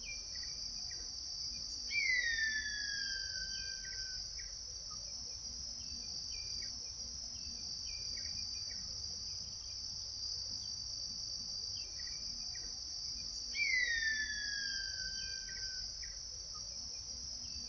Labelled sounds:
Savanna Hawk (Buteogallus meridionalis)
- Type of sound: call
- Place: Caraguatatuba, Caraguatatuba, State of São Paulo, Brazil
- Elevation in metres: 600
- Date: 2017-05-25 07:00